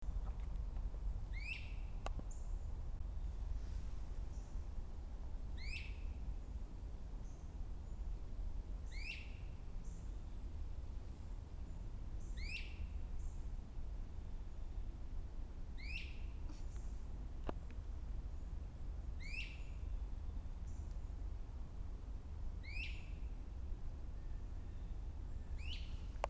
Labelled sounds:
Great Crested Flycatcher (Myiarchus crinitus)
- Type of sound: call
- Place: Oyster Bay (near Lattingtown), Nassau, New York, United States
- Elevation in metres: 10
- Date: 2013-07-12 05:30